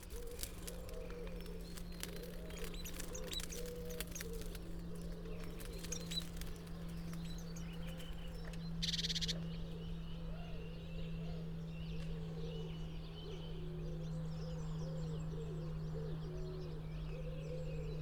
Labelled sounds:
Great Tit (Parus major)
- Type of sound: call, wing beats
- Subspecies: newtoni
- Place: Great Britain (near Helperthorpe), North Yorkshire, England, United Kingdom
- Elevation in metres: 80
- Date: 2019-02-14 06:19